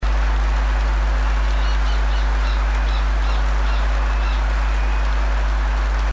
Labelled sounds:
Mountain Owlet-nightjar (Aegotheles albertisi)
- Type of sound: song
- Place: Kumul Lodge, Enga province, Papua New Guinea
- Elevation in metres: 2800
- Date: 2009-07-31 04:00
- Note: Seems to call mostly between 3-4 am at this time of year